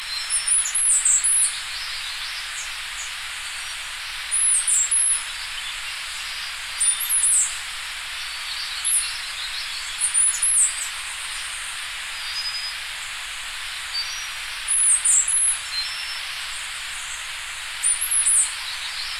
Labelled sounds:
White-browed Brushfinch (Arremon torquatus)
- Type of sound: song
- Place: Chapare road, Cochabamba, Bolivia
- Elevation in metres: 1000
- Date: 1994-12-28 08:00
- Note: ID certainty 100%. (Archiv. tape 26 side B track 45 seq. A)